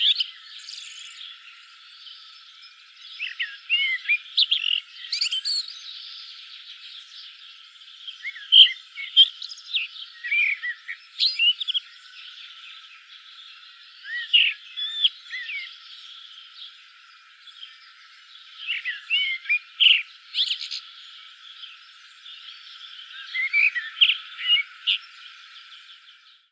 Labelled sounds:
Common Blackbird (Turdus merula)
- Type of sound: song